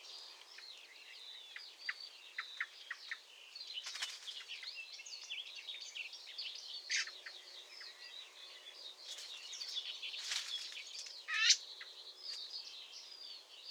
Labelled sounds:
Common Blackbird (Turdus merula)